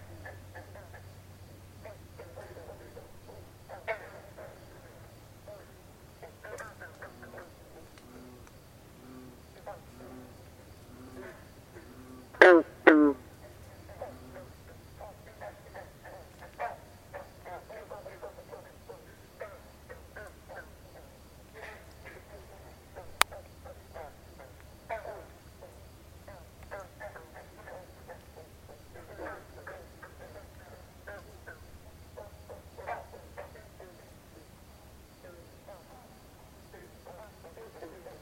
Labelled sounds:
Bronze Frog (Aquarana clamitans)
- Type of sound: advertisement call